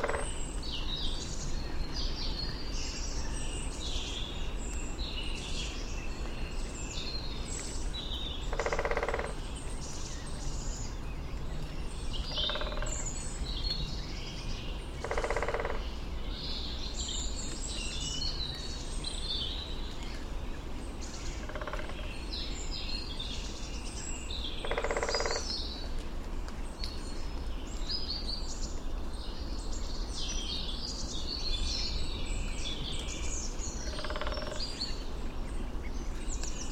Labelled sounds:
Great Spotted Woodpecker (Dendrocopos major)
- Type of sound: drumming